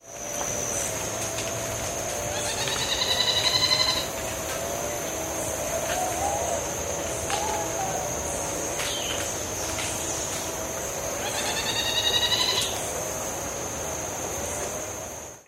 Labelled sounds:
Little Cuckoo (Coccycua minuta)
- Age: adult
- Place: Reserva Natural Cauquitá, Colombia
- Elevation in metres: 1100
- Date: 2021-04-13 11:00